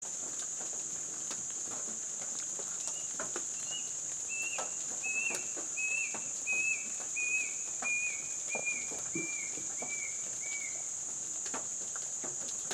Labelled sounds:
Brush Cuckoo (Cacomantis variolosus)
- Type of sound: song
- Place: Julatten, Queensland, Australia
- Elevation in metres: 420
- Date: 2014-01-12 11:57
- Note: Video of bird singing at Abattoir Swamp